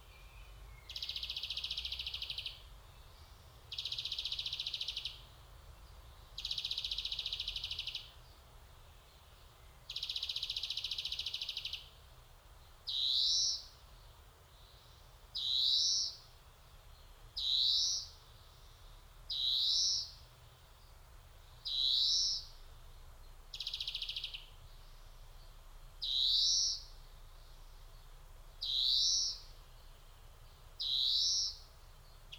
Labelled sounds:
European Greenfinch (Chloris chloris)
- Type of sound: song